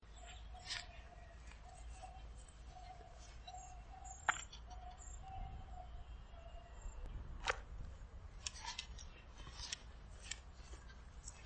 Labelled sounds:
Short-toed Treecreeper (Certhia brachydactyla)
- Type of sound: call, imitation
- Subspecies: brachydactyla
- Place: Gmina Kęty (near Kęty), Powiat oświęcimski, Małopolskie, Poland
- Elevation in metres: 280
- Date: 2021-04-28 13:20